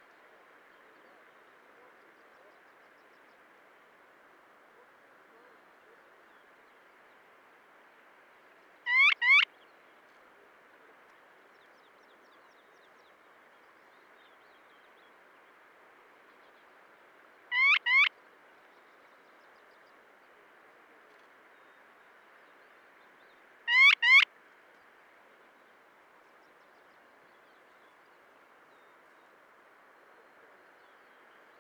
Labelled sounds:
Surfbird (Calidris virgata)
- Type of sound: call